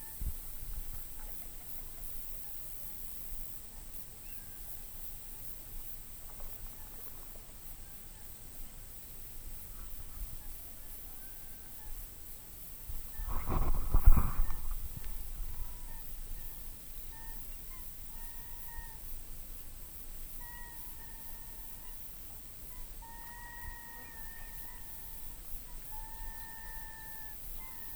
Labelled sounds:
Great Grebe (Podiceps major)
- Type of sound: song